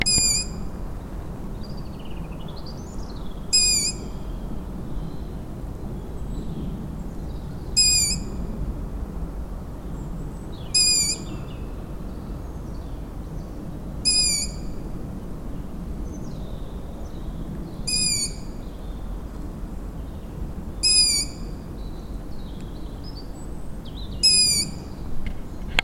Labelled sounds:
Long-eared Owl (Asio otus)
- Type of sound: begging call
- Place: Kapellen, Antwerpen, Vlaams Gewest, Belgium
- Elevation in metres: 20
- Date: 2015-05-08 21:30